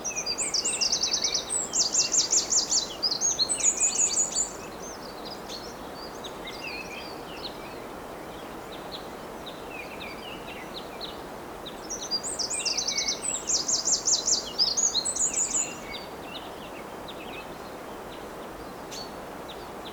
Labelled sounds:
Eurasian Wren (Troglodytes troglodytes)
- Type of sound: song